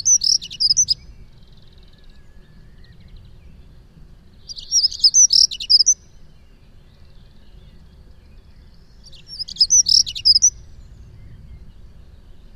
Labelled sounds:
Dunnock (Prunella modularis)
- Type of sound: song